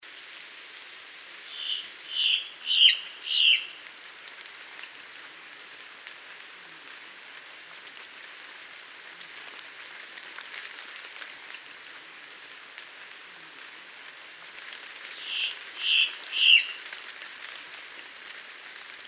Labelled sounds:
Black-billed Scythebill (Campylorhamphus falcularius)
- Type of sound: song
- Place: Parque do Zizo, Sao Paulo state, Brazil
- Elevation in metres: 700
- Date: 2006-05-07 08:36